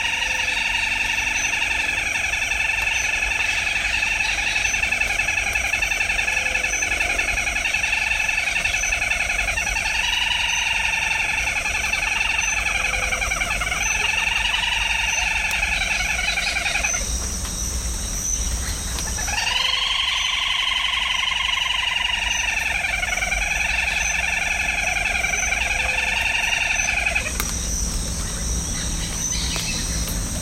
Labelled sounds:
Black-banded Crake (Laterallus fasciatus)
- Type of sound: song